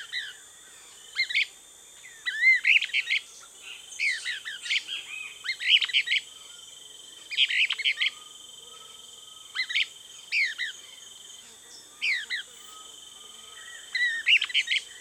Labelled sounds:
Large Elaenia (Elaenia spectabilis)